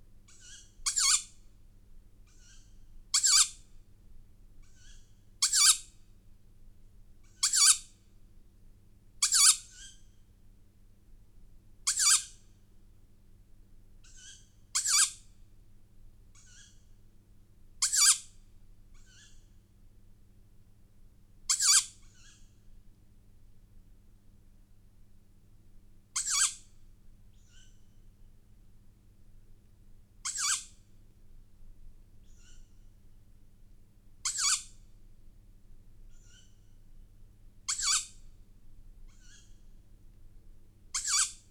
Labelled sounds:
Tawny Owl (Strix aluco)
- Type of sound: call